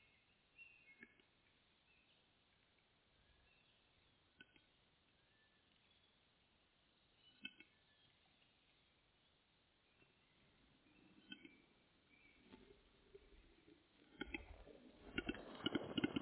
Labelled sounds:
Western Capercaillie (Tetrao urogallus)
- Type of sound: song